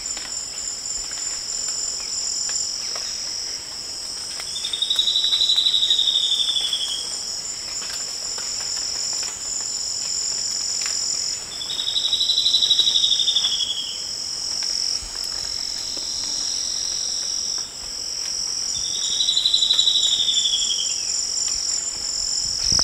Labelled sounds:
Spot-winged Antbird (Myrmelastes leucostigma)
- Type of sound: song